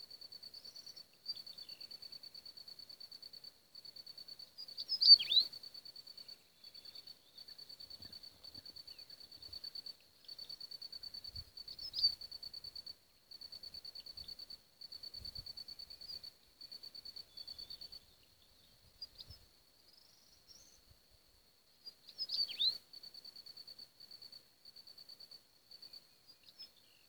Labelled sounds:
Wedge-tailed Grass Finch (Emberizoides herbicola)
- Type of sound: song
- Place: Poções, Bahia, Brazil
- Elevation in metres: 900
- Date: 2016-01-14 05:00